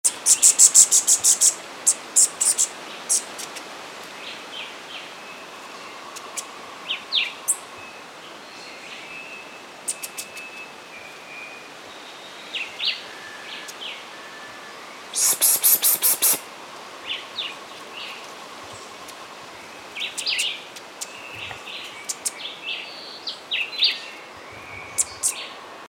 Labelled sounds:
Yellow-headed Warbler (Teretistris fernandinae)
- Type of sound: song
- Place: La Guira NP, Pinar del Río, Cuba
- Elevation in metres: 280
- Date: 2015-04-08